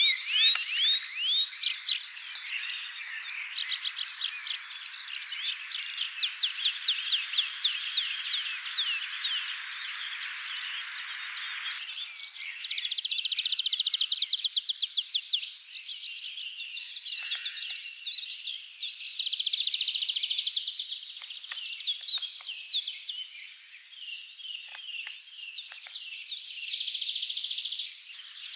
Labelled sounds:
Tree Pipit (Anthus trivialis)
- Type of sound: song